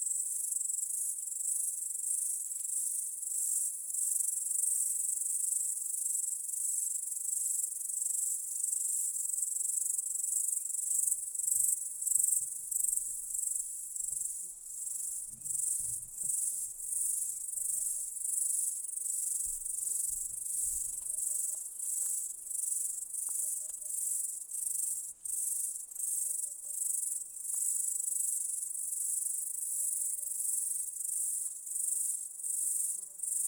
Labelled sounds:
Calabrian Green Bush-cricket (Tettigonia silana)
- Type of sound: calling song